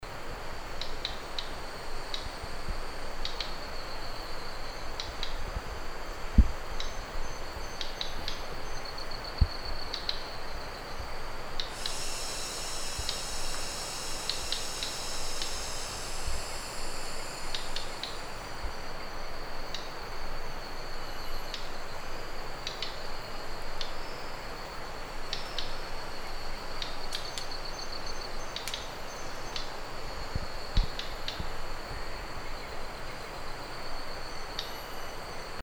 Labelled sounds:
Siberian Blue Robin (Larvivora cyane)
- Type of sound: call
- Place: Ulu Mudah, Kedah (nr Earth Lodge), Malaysia
- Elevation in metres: 120
- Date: 2011-11-13 09:30
- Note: male calling from about a meter off the ground in good forest understorey. same bird as XC95851